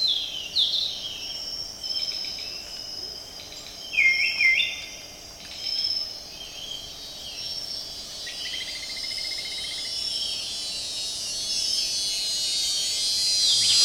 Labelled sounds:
Lawrence's Thrush (Turdus lawrencii)